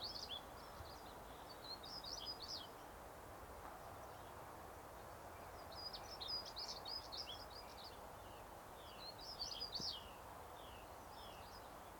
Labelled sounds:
European Stonechat (Saxicola rubicola)
- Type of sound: song